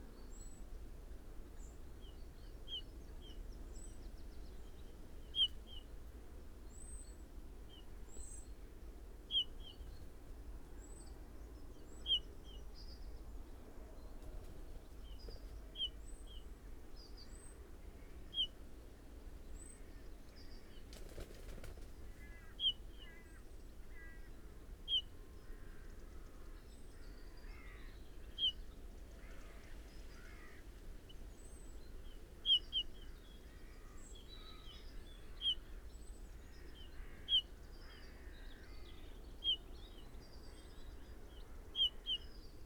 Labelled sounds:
Eurasian Bullfinch (Pyrrhula pyrrhula)
- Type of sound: call
- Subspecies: europaea
- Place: Ryedale District (near West Lutton), North Yorkshire, England, United Kingdom
- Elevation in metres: 100
- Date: 2020-09-30 07:02